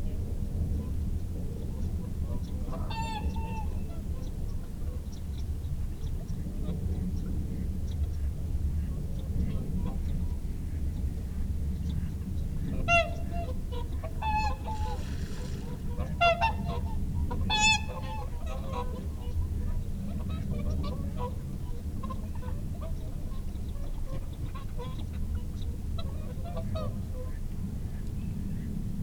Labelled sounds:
Whooper Swan (Cygnus cygnus)